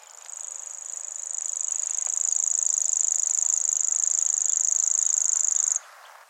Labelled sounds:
Common Grasshopper Warbler (Locustella naevia)
- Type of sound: song
- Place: De Ronde Venen (near Waverveen), De Ronde Venen, Utrecht, Netherlands
- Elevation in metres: -10
- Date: 2018-06-13 21:23